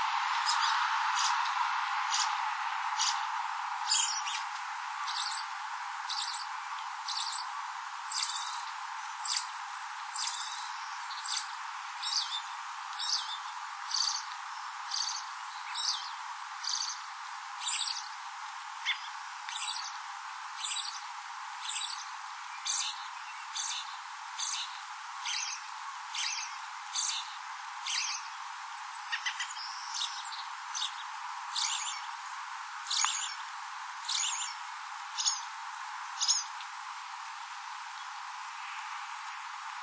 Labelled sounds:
American Robin (Turdus migratorius)
- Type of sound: Song